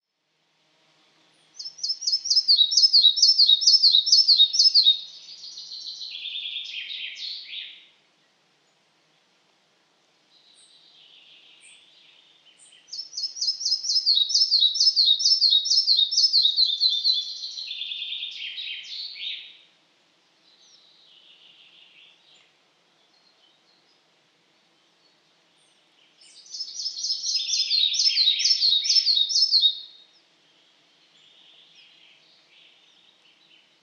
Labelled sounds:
Red-breasted Flycatcher (Ficedula parva)
- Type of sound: song
- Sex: male
- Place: Överrödå, Umeå, Västerbottens län, Sweden
- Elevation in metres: 280
- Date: 2023-06-09 07:30